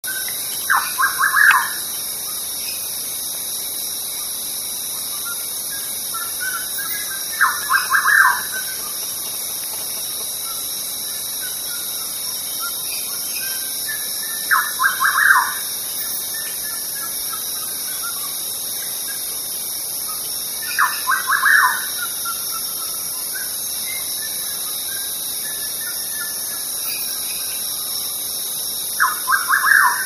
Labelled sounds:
Rufous Nightjar (Antrostomus rufus)
- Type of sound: song
- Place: Nerópolis, Goiás-Fundação Paulo de Tarso, Brazil
- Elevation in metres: 850
- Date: 2018-03-30 18:39